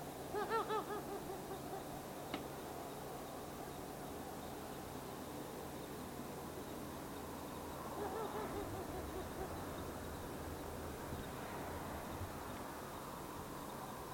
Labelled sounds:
Eurasian Eagle-Owl (Bubo bubo)
- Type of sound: alarm call